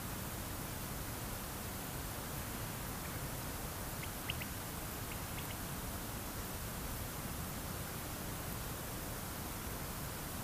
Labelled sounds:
Common Quail (Coturnix coturnix)
- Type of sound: call, flight call, nocturnal flight call, song
- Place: Filey, North Yorkshire, England, United Kingdom
- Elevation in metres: 40
- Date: 2022-05-09 00:47